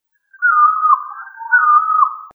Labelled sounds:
Great Barbet (Psilopogon virens)
- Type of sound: song
- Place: Yingjiang, Dehong, Yunnan, China
- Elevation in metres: 700
- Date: 2018-12-29 08:00